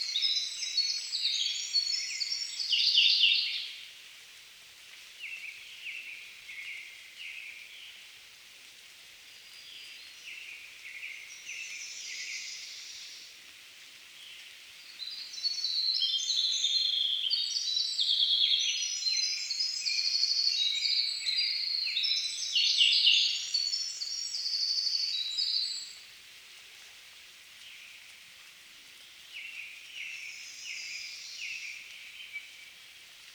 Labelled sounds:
Mourning Warbler (Geothlypis philadelphia)
- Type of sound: song